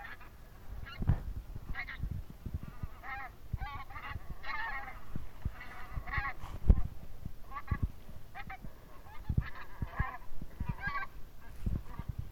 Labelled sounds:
Tundra Bean Goose (Anser serrirostris)